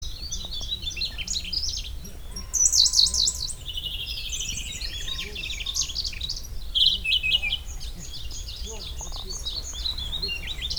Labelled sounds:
Siberian Blue Robin (Larvivora cyane)
- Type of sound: song
- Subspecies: bochaiensis
- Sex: male
- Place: Khasanskiy rayon, Primorskiy kray, Russian Federation
- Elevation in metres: 130
- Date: 2015-05-14 07:30